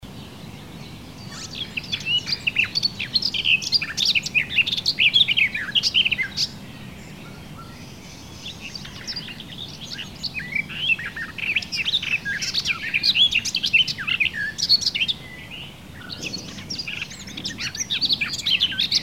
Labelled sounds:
Garden Warbler (Sylvia borin)
- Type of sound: song
- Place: Porsemosen, Denmark
- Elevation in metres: 10
- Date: 2020-05-21 08:35